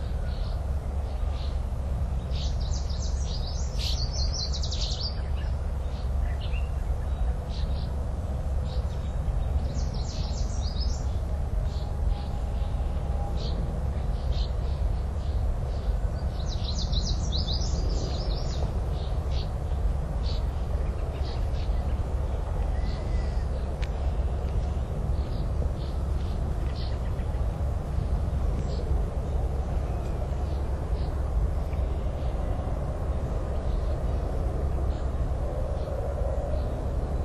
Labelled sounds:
Northern Rough-winged Swallow (Stelgidopteryx serripennis)
- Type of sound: flight call